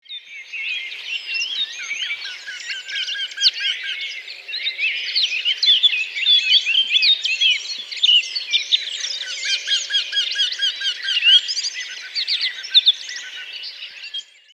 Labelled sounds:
Eurasian Wryneck (Jynx torquilla)
- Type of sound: song
- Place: Mörbylånga Municipality, Kalmar County, Sweden
- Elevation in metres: 40
- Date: 2022-05-22 19:30